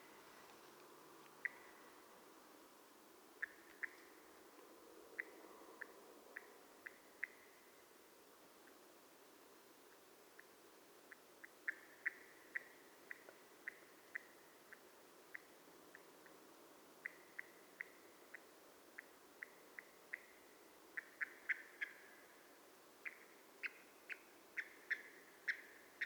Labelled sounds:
European Nightjar (Caprimulgus europaeus)